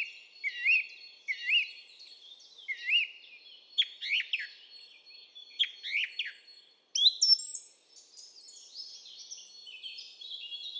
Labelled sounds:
Song Thrush (Turdus philomelos)